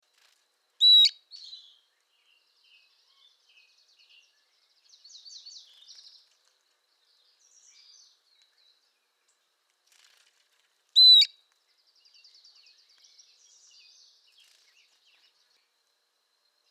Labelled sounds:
Northern Beardless Tyrannulet (Camptostoma imberbe)
- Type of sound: call, song
- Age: adult
- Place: San Bernardino National Wildlife Refuge, Cochise County, Arizona, United States
- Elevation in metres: 1100
- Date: 2022-04-24 09:38
- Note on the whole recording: calls from 3-6 m up in small willow trees under the cottonwood canopy; interval shortened at 0:17 for two songs, widely separated